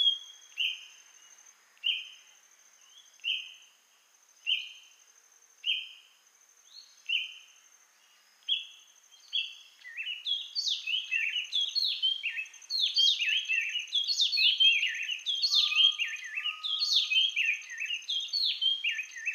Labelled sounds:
Fawn-breasted Wren (Cantorchilus guarayanus)